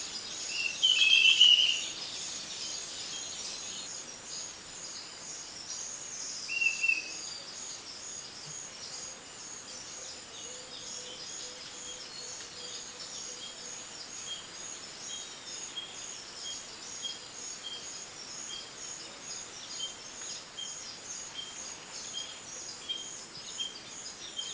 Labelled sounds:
Diederik Cuckoo (Chrysococcyx caprius)
- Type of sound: song